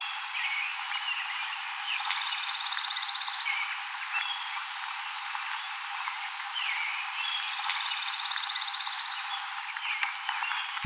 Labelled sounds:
Pine Warbler (Setophaga pinus)
- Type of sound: song
- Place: Oyster Bay, Nassau, New York, United States
- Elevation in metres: 10
- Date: 2013-06-30 17:30